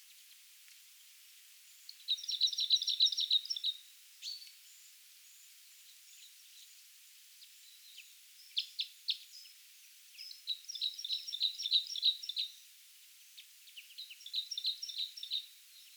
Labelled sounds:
Red Crossbill (Loxia curvirostra)
- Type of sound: song
- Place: Málaga, Málaga, Andalucía, Spain
- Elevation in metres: 950
- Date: 2017-10-12 09:00
- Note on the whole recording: noisefilter en highpassfilter ca 20 birds in top of the trees, mountainforest, with pinetrees